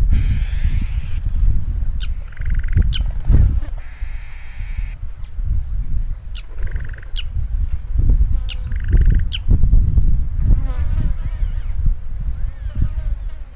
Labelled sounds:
Northern Fiscal (Lanius humeralis)
- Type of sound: song